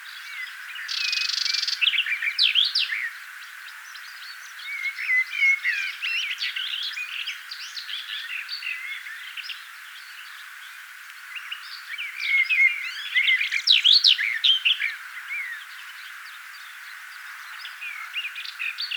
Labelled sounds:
Barred Warbler (Curruca nisoria)
- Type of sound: alarm call, call, song
- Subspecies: nisoria
- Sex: male
- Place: Pansheti, Mtskheta-Mtianeti, Georgia
- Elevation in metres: 1700
- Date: 2019-06-02 17:00
- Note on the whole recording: one male with song and rattling calls singing alongside a blackbird, in parts seemingly synchronised